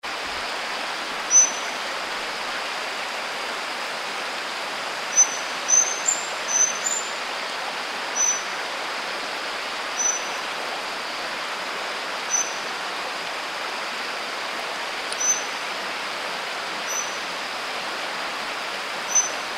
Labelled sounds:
Slaty-backed Forktail (Enicurus schistaceus)
- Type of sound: song
- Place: Narphung, Trashigang, Bhutan
- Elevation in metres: 2100
- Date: 2012-11-21 12:30
- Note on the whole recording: Single bird in a stony river bed below the road. Each single high note was accompanied by it raising its tail and turning its body on the rock it was on and when it would fly to another rock in the river it would sing the two note song